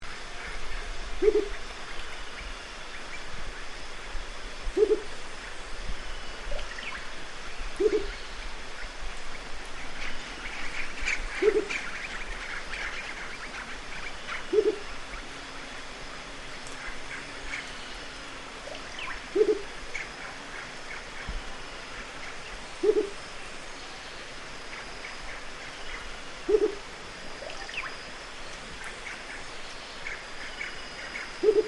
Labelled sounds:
Rufous Motmot (Baryphthengus martii)
- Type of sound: song
- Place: Manu Learning Center, Madre de Dios, Peru
- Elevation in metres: 500
- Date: 2011-05-27 05:50
- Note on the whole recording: same bird and session as XC122268. More typical dawn song extended cut, increasing in volume over time, given from a tree around the lodge cabins